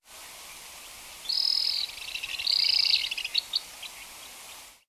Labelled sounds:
Yellow-billed Tit-Tyrant (Anairetes flavirostris)
- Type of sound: song
- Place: Santa Eulalia Valley, Lima, Peru
- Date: 2008-08-10 08:10
- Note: ID certainty 100%. (Archiv. tape 539 side A track 141 seq. A)